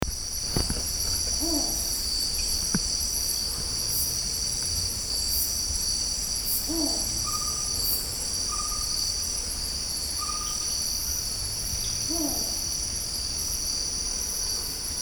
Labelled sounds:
Barred Eagle-Owl (Bubo sumatranus)
- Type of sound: call, song
- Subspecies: tenuifasciatus
- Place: Kinabatangan District (near Kinabatangan), Bahagian Sandakan, Sabah, Malaysia
- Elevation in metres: 20
- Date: 2022-05-25 05:00